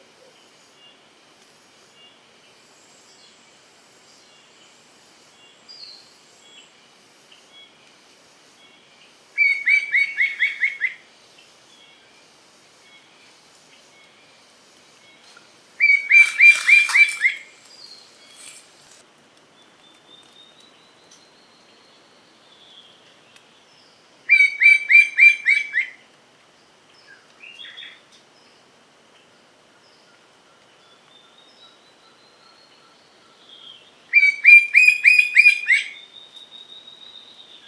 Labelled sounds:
Cream-colored Woodpecker (Celeus flavus)
- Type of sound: song